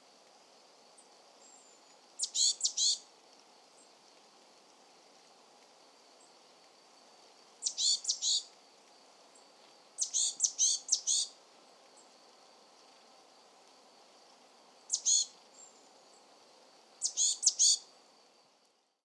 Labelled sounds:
Eurasian Blue Tit (Cyanistes caeruleus)
- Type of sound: call